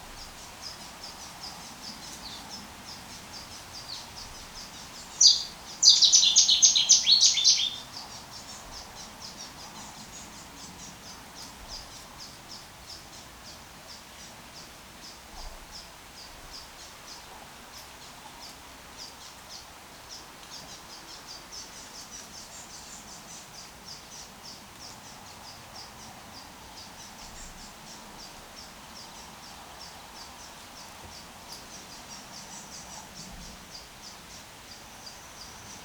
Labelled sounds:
Common Waxbill (Estrilda astrild)